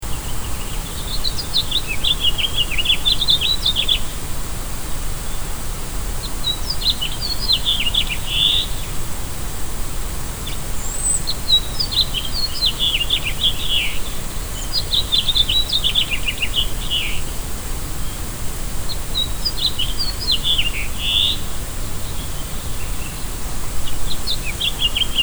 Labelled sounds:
House Finch (Haemorhous mexicanus)
- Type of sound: song
- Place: UBC campus, north shore, Vancouver, BC, Canada
- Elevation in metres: 50
- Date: 2009-07-29 5:30